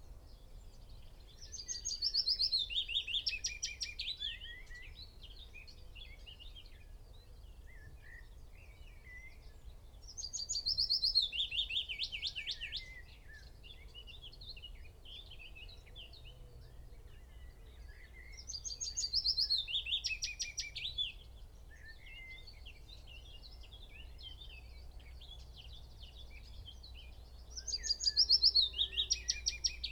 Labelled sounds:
Willow Warbler (Phylloscopus trochilus)
- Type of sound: song